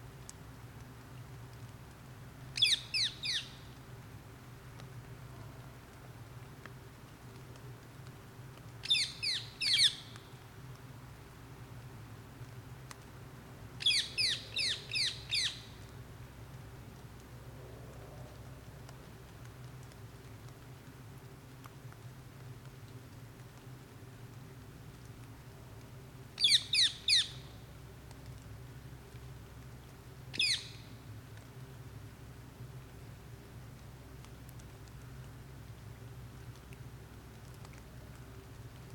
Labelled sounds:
Rose-ringed Parakeet (Psittacula krameri)